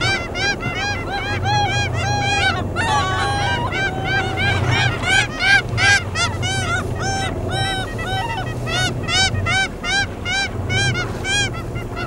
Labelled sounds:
Belcher's Gull (Larus belcheri)
- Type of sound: call
- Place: Lima (Lima), Peru
- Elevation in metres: 0
- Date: 2004-11-14 13:20